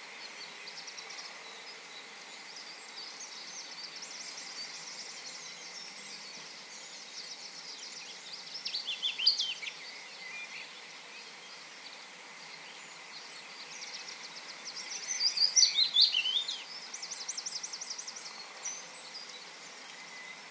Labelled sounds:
Willow Warbler (Phylloscopus trochilus)
- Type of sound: song